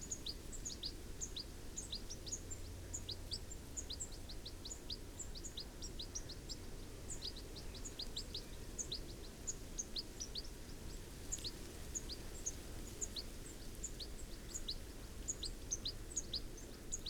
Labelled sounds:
European Goldfinch (Carduelis carduelis)